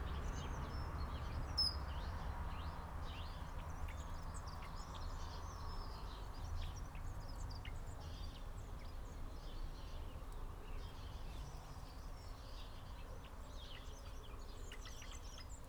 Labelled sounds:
Dunnock (Prunella modularis)
- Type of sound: call, song
- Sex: male
- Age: adult
- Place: Ryedale District (near Helperthorpe), North Yorkshire, England, United Kingdom
- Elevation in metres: 80
- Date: 2023-02-07 08:09
- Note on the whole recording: Dunnock song trills ... time edited unattended extended recording ... background noise